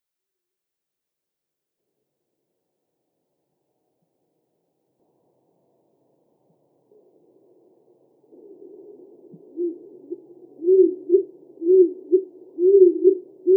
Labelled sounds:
Stock Dove (Columba oenas)
- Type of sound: song
- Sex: male
- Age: adult
- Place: Čížkov, Plzeň-South District, Plzeň Region, Czech Republic
- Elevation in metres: 650
- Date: 2021-03-30 09:00